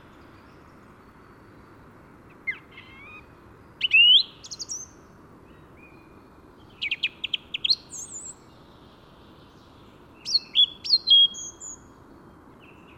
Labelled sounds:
Song Thrush (Turdus philomelos)
- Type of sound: song